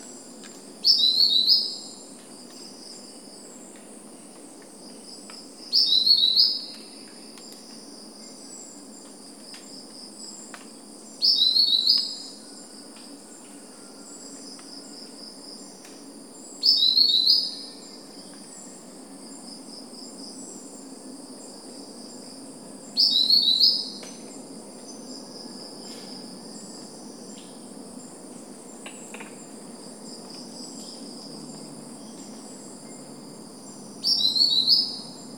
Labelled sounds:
Grey-headed Canary-flycatcher (Culicicapa ceylonensis)
- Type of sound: song
- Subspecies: antioxantha
- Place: Gunung Arong Forest Reserve, Mersing (near Endau), Johor, Malaysia
- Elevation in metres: 10
- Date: 2019-10-15 07:30
- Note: In an area with ferns and some bamboo